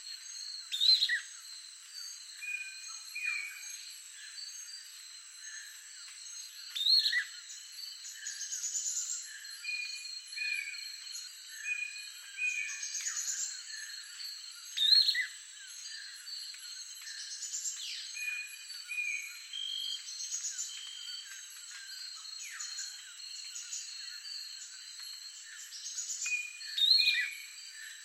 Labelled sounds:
Black-billed Flycatcher (Aphanotriccus audax)
- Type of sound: song
- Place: El Paujil ProAves Reserve, Santander, Colombia
- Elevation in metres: 190
- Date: 2016-12-27 06:30